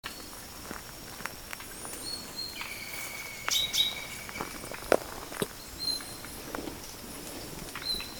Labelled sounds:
European Green Woodpecker (Picus viridis)
- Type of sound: call
- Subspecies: karelini
- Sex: female
- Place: Abchasia, Pizunda, Georgia
- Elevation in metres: 80
- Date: 2014-08-21 06:30